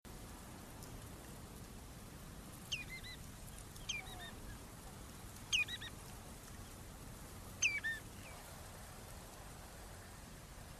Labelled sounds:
Common Redshank (Tringa totanus)
- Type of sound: call
- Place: PN Ria Formosa--salinas do Ramalhete (near Faro), Faro, Faro, Portugal
- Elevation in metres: 0
- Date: 2018-08-27 18:46